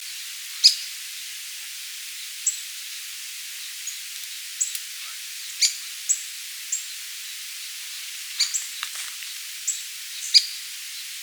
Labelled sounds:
Squirrel Cuckoo (Piaya cayana)
- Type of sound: call
- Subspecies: mexicana
- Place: Palo Injerto, Reserva Monte Mojino, Álamos, Sonora, Mexico
- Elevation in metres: 400
- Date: 2016-12-18 09:45
- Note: High pass filter (2000Hz, 24dB roll off); amplified (45.3dB). Northern Cardinal/Pyrrhuloxia calling in background